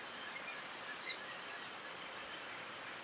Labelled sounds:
Sayaca Tanager (Thraupis sayaca)
- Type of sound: call
- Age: adult
- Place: Itauçu, Fazenda Serrinha-Goiás, Brazil
- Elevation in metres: 850
- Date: 2022-07-07 7:41